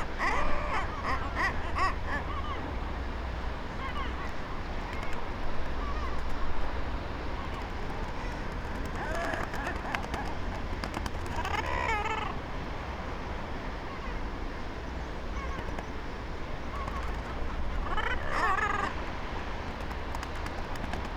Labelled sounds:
Common Murre (Uria aalge)